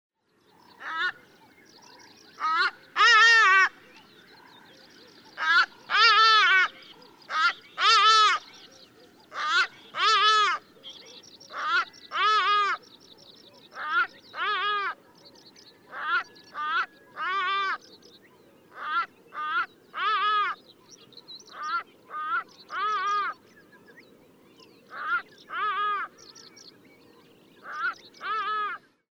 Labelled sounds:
Hadada Ibis (Bostrychia hagedash)
- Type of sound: call
- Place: Elandsbaai area, Western Cape, South Africa
- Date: 2017-09-24 10:00